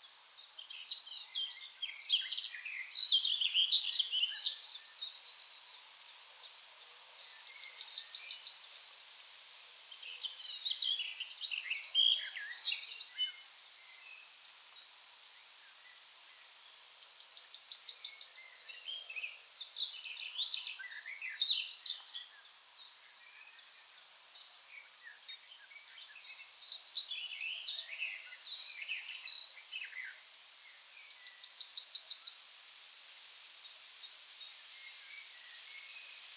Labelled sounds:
Yellowhammer (Emberiza citrinella)
- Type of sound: song